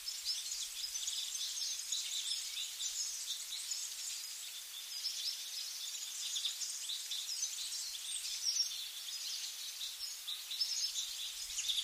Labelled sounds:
European Greenfinch (Chloris chloris)
- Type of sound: call